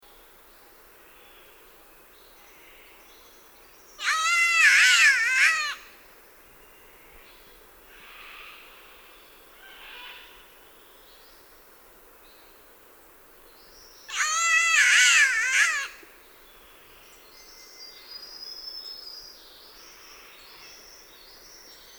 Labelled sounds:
Green Catbird (Ailuroedus crassirostris)
- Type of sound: call
- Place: Whian Whian, Lismore City Council, New South Wales, Australia
- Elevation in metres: 340
- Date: 2019-08-04 08:30